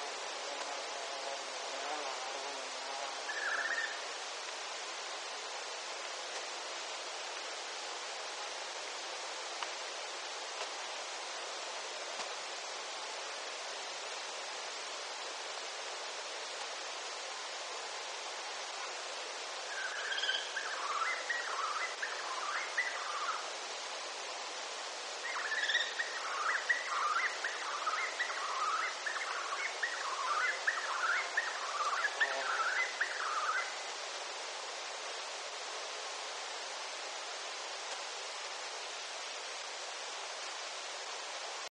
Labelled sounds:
Canada Jay (Perisoreus canadensis)
- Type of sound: call